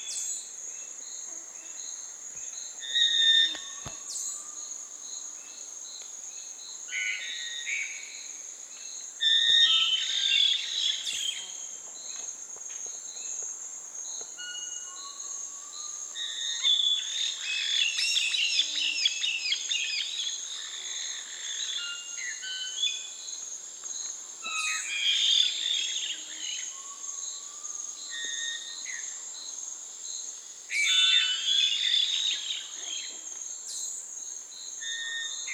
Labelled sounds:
White-bellied Parrot (Pionites leucogaster)